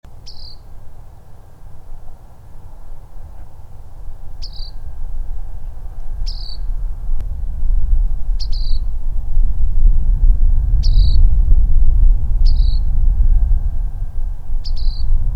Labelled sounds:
Rock Wren (Salpinctes obsoletus)
- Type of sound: call
- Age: adult
- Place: Amado, Pima County, Arizona, United States
- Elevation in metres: 1000
- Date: 2020-01-04 12:00
- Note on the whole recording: Bird was calling from a short dead tree then flew down to a big dirt berm. I got to within 9 meters of it. The audio file was not altered